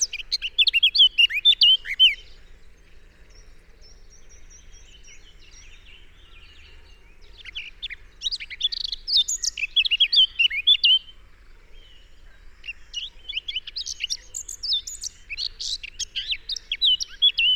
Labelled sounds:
Eurasian Blackcap (Sylvia atricapilla)
- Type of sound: song